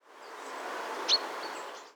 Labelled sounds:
Common Chaffinch (Fringilla coelebs)
- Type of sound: flight call
- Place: Tessenderlo, Limburg, Flanders, Belgium
- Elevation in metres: 20
- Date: 2021-11-18 09:05